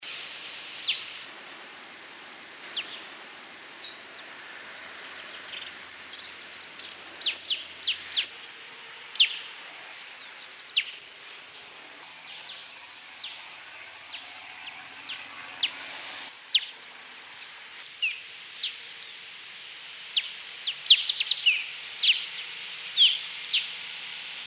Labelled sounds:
Bolivian Blackbird (Oreopsar bolivianus)
- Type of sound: call, flight call
- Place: Parotani, Cochabamba, Bolivia
- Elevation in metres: 2780
- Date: 2021-02-24 15:10